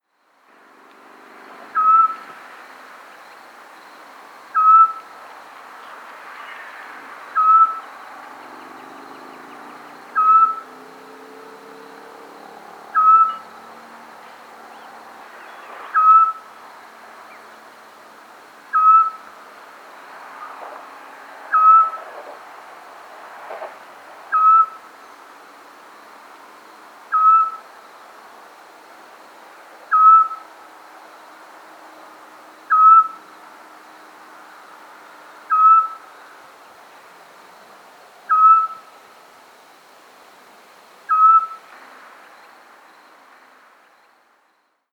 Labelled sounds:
Eurasian Scops Owl (Otus scops)
- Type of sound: song
- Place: Lentiai, Belluno, Veneto, Italy
- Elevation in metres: 280
- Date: 2015-05-02 23:30